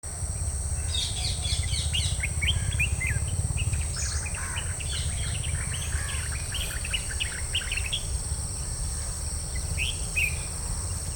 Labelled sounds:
White-browed Bulbul (Pycnonotus luteolus)
- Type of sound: song
- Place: Bardez (near Calangute), North Goa, Goa, India
- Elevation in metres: 10
- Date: 2013-12-01 05:30